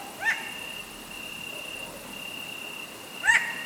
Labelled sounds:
Tawny Owl (Strix aluco)
- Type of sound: call
- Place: Pedras Salgadas, Vila Pouca de Aguiar, Vila Real, Portugal
- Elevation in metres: 500
- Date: 2016-08-28 22:00